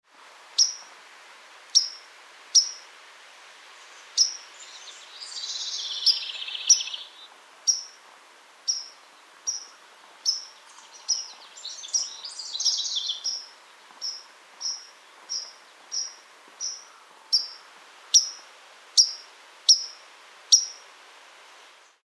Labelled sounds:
White-throated Sparrow (Zonotrichia albicollis)
- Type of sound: alarm call
- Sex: male
- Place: Godmanchester, Le Haut-Saint-Laurent, Québec, Canada
- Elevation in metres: 100
- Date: 2016-06-19 06:28
- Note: Habitat: young mixed forest, mature deciduous forest